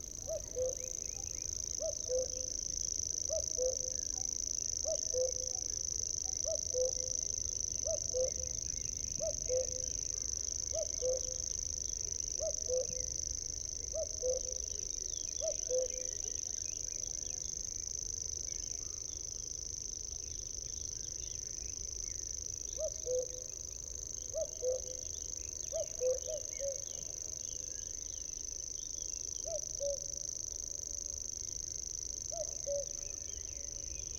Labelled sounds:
Common Grasshopper Warbler (Locustella naevia)
- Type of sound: song